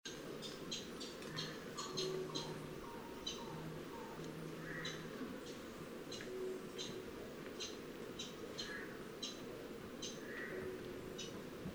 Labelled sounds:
Horned Guan (Oreophasis derbianus)
- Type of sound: song
- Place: Campamento El Triunfo, Chiapas, Mexico
- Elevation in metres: 2000
- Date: 2015-03-26 10:17
- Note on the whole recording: Costa Trail above Canada Honda; very faint; interval shortened at 0:26